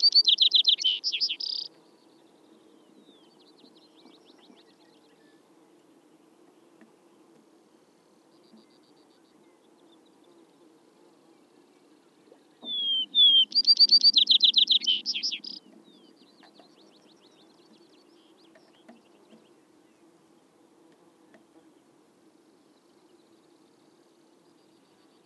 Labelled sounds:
Vesper Sparrow (Pooecetes gramineus)
- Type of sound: song